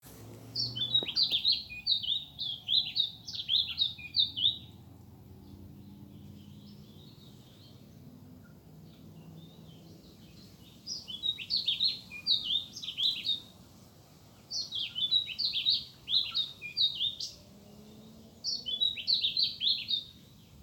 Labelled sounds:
Lemon-bellied Flyrobin (Microeca flavigaster)
- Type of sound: song
- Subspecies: flavigaster
- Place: Nightcliff, Darwin Municipality, Northern Territory, Australia
- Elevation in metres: 10
- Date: 2021-10-09 14:30